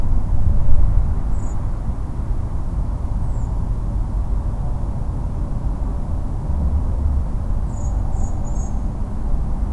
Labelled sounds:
Redwing (Turdus iliacus)
- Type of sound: call
- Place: Dziki Park Angielski na Gocławiu (near Warszawa), Warszawa, Mazowieckie, Poland
- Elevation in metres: 80
- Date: 2024-03-15 01:30